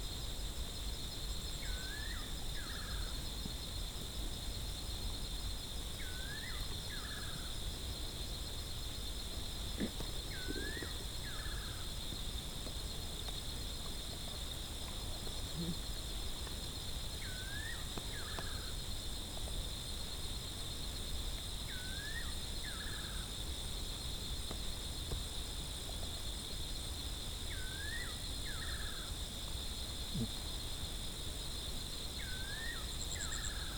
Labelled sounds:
Black-shouldered Nightjar (Caprimulgus nigriscapularis)
- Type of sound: song
- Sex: male
- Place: Kalakpa Forest, Ghana
- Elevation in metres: 70
- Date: 2022-04-09 19:00
- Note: Calling well in the savanna near the ranger station